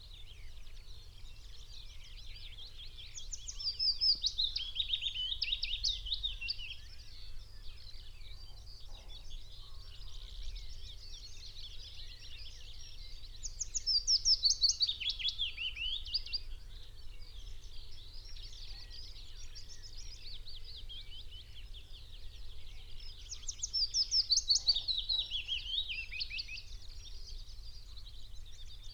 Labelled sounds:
Willow Warbler (Phylloscopus trochilus)
- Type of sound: song